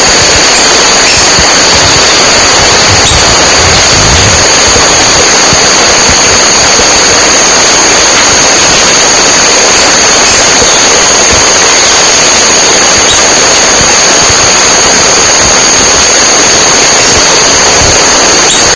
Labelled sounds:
Slaty-capped Flycatcher (Leptopogon superciliaris)
- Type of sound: call